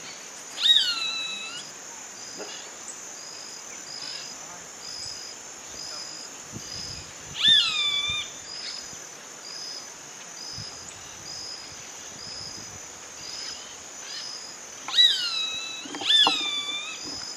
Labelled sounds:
Roadside Hawk (Rupornis magnirostris)
- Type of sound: song
- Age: adult
- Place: Monte Alegre, Comunidade Tinguizal Kalunga, Goiás, Brazil
- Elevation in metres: 460
- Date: 2023-03-25 8:41
- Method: in the hand